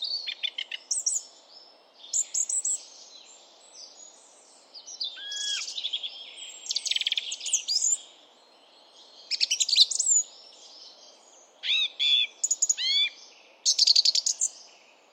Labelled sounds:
Song Thrush (Turdus philomelos)
- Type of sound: song